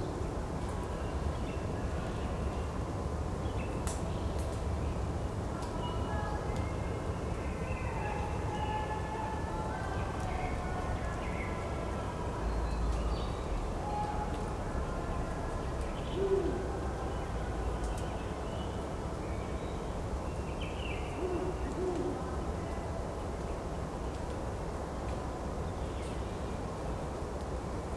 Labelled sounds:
Ural Owl (Strix uralensis)